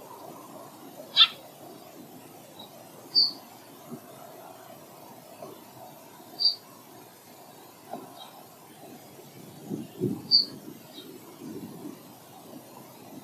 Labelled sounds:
Eurasian Tree Sparrow (Passer montanus)